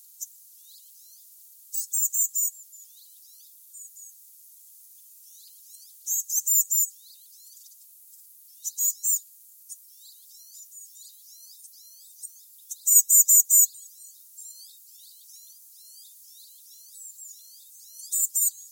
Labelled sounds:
Coal Tit (Periparus ater)
- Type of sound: call